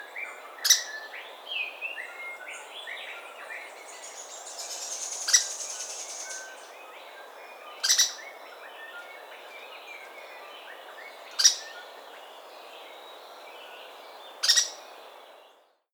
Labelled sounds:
Striped Treehunter (Thripadectes holostictus)
- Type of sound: call
- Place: Ibagué, Tolima, Colombia
- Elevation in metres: 2100
- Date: 2020-07-23 06:00